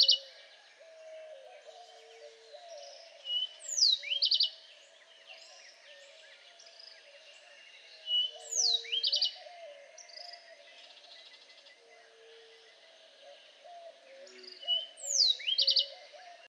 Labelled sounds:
Happy Wren (Pheugopedius felix)
- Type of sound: song